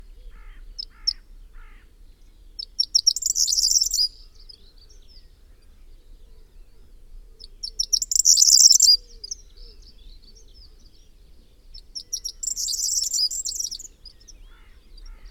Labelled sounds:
Corn Bunting (Emberiza calandra)
- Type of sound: song
- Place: Ryedale District (near Helperthorpe), North Yorkshire, England, United Kingdom
- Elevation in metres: 80
- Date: 2011-04-24 06:18